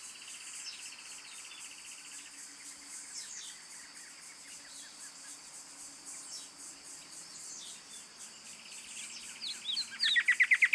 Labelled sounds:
Large-billed Antwren (Herpsilochmus longirostris)
- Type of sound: song